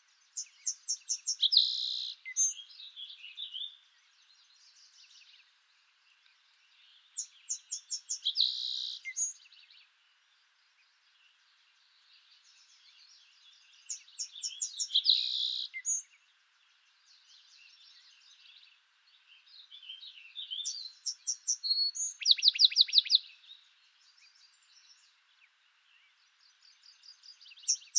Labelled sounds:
Song Sparrow (Melospiza melodia)
- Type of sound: song